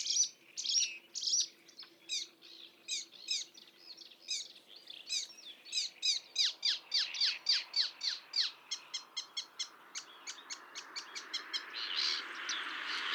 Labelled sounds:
Paddyfield Warbler (Acrocephalus agricola)
- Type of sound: song